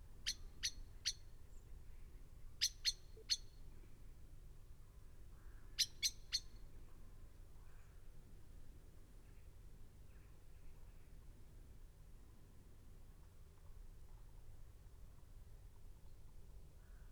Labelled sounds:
Common Blackbird (Turdus merula)
- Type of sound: call, flight call
- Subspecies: merula
- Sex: male
- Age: adult
- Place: Ryedale District (near Helperthorpe), North Yorkshire, England, United Kingdom
- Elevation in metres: 80
- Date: 2024-01-07 08:24